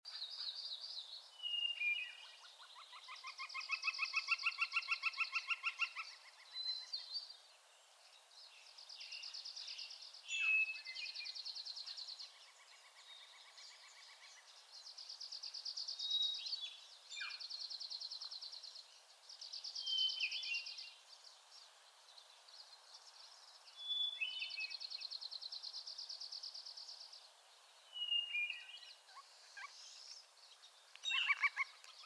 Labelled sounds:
Northern Flicker (Colaptes auratus)
- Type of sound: call, song
- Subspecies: collaris
- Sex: female
- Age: adult
- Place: Agua Chiquita area, Sacramento Mountains, Otero County, New Mexico, United States
- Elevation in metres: 2900
- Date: 2020-06-19 06:18
- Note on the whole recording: short, hesitant songs by a female, then a chortle in flight; better after 2:30, best after 2:56; intervals shortened at 2:39 (16 seconds), 3:24 (12 seconds) to removed partial annotation, and 3:20 to remove boredom; interval shortened at 3:37 for another flight chortle; another bird singing in the background